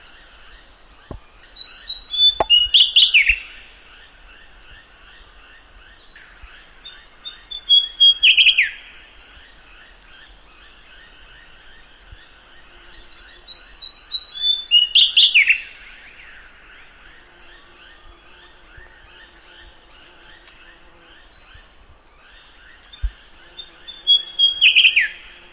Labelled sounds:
Grey-bellied Tesia (Tesia cyaniventer)
- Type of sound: song
- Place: Yongkola, Bhutan
- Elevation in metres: 1900
- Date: 2014-04-13 16:00